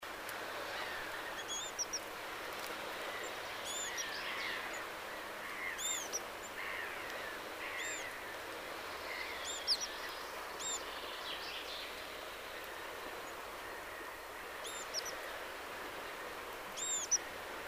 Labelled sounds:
European Crested Tit (Lophophanes cristatus)
- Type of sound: call, song
- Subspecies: cristatus
- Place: Iisaku Parish, Ida-Viru County, Estonia
- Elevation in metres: 50
- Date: 2010-04-30 9:00
- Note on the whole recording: Pair of birds, feeding on the ground, beginning probably with female